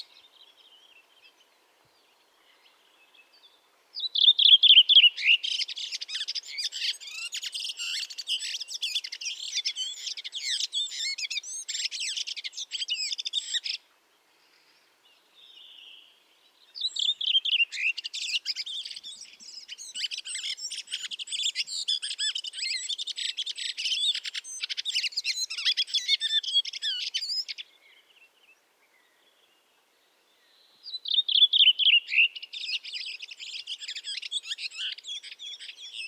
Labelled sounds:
Redwing (Turdus iliacus)
- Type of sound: song